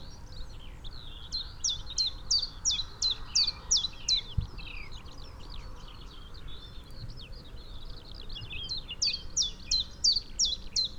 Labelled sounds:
Common Chiffchaff (Phylloscopus collybita)
- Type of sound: song